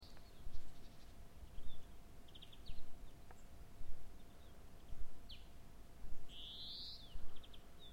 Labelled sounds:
European Greenfinch (Chloris chloris)
- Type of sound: song
- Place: Straumsbukta, Norway
- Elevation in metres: 100
- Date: 2008-05-13 06:00